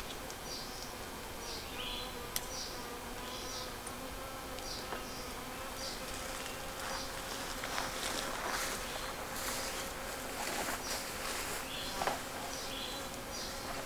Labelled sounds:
Akiapolaau (Hemignathus wilsoni)